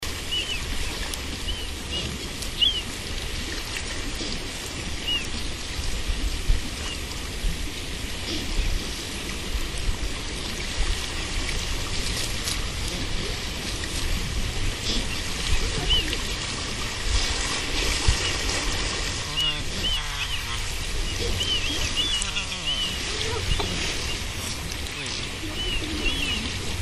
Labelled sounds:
Marbled Murrelet (Brachyramphus marmoratus)
- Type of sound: call
- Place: Salt Spring Island, British Columbia, Canada
- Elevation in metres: 0
- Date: 2011-11-11 14:00